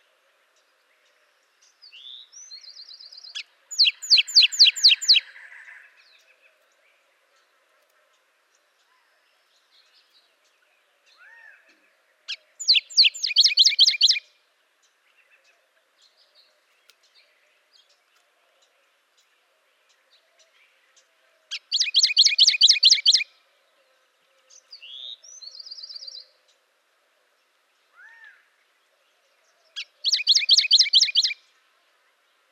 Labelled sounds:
Canyon Towhee (Melozone fusca)
- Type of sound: song